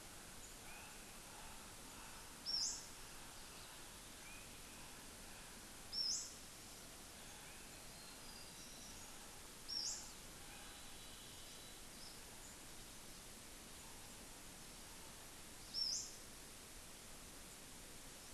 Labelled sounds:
Pacific-slope Flycatcher (Empidonax difficilis)
- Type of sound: song